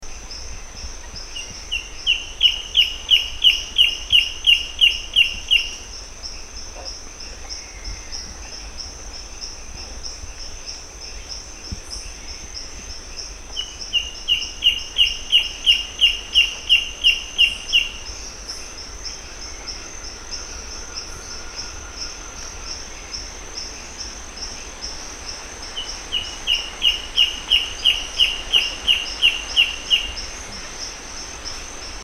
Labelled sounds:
Bamboo Antshrike (Cymbilaimus sanctaemariae)
- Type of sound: song
- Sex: male
- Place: Acre, Brazil
- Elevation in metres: 140
- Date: 2013-10-11 10:30